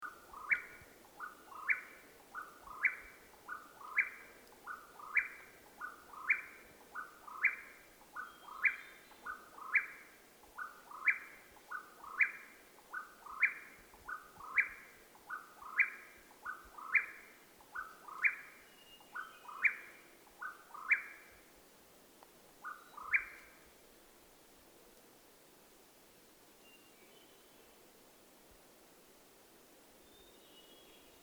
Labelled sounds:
Mexican Whip-poor-will (Antrostomus arizonae)
- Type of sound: call
- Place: Prescott National Forest (near Prescott), Yavapai, Arizona, United States
- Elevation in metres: 1700
- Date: 2014-04-20 19:30
- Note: Natural vocalization from a bird perched high in the canopy of mixed conifer forest